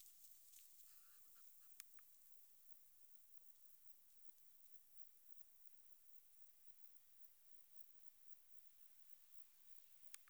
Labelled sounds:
Metrioptera saussuriana
- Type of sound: calling song
- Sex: male
- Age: adult
- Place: Grand Est, Haut-Rhin, Route des Crêtes, Saint-Amarin, Thann-Guebwiller, France
- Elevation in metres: 1207
- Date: 2022-07-29